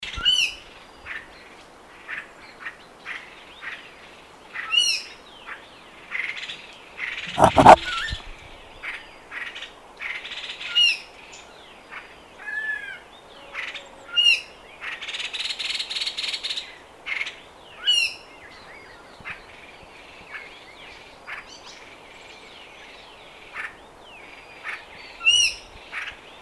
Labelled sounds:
Rusty Laughingthrush (Pterorhinus poecilorhynchus)
- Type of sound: call
- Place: Dasyeushan Forest Reserve, Taiwan
- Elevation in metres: 2000
- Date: 2009-04-26 09:00